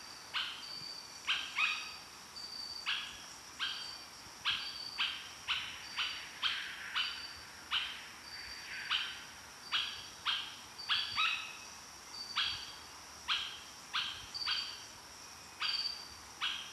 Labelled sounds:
Pernambuco Foliage-gleaner (Automolus lammi)